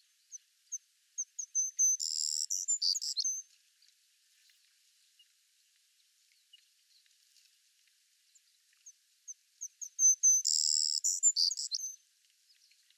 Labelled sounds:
Savannah Sparrow (Passerculus sandwichensis)
- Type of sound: song